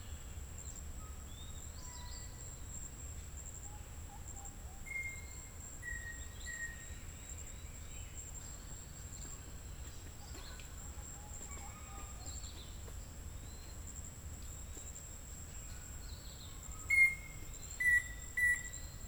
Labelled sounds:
Black-faced Antthrush (Formicarius analis)
- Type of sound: song